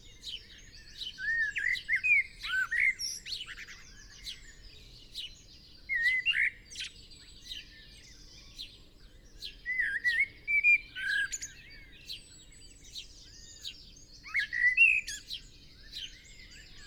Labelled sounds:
Common Blackbird (Turdus merula)
- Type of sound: song